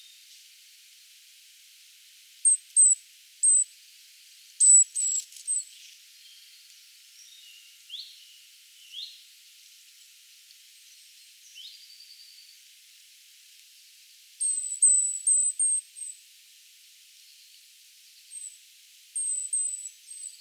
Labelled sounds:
Eurasian Blue Tit (Cyanistes caeruleus)
- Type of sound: alarm call, call
- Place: Tombeek Heide, Belgium
- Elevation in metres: 80
- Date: 2021-03-20 16:00